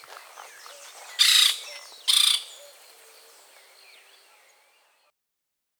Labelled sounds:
Red-crowned Woodpecker (Melanerpes rubricapillus)
- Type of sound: call
- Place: Mana Dulce, Cundinamarca, Colombia
- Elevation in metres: 380
- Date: 2020-03-27 16:30
- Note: same ind. as XC540103